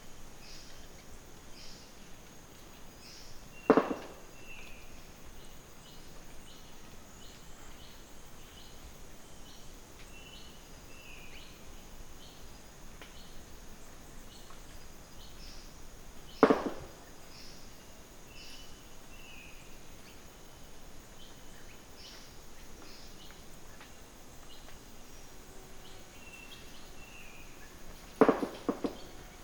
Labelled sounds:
Crimson-bellied Woodpecker (Campephilus haematogaster)
- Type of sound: drumming